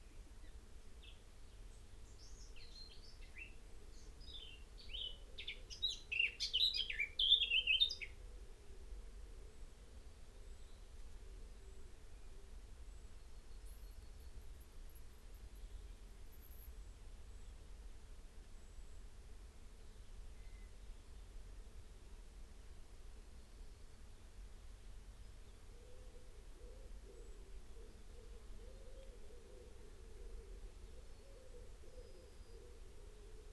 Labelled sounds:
Eurasian Blackcap (Sylvia atricapilla)
- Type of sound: song